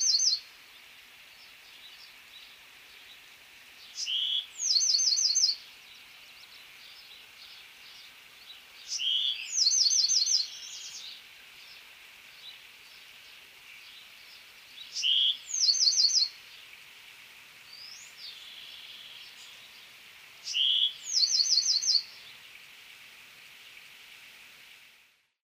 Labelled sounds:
Bewick's Wren (Thryomanes bewickii)
- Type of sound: song